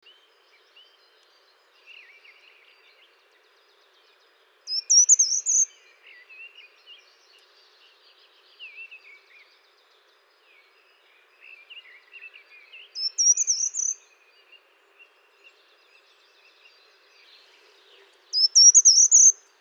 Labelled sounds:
Short-toed Treecreeper (Certhia brachydactyla)
- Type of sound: song
- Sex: male
- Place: Grimault, Yonne, Burgandy, France
- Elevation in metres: 190
- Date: 2006-04-03